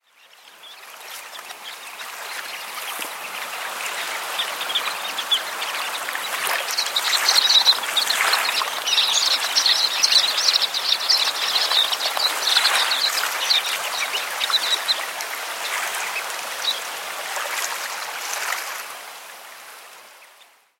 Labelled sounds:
Semipalmated Sandpiper (Calidris pusilla)
- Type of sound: call
- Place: Kourou, Pointe des Roches, French Guiana
- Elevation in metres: 0
- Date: 2019-10-15 10:30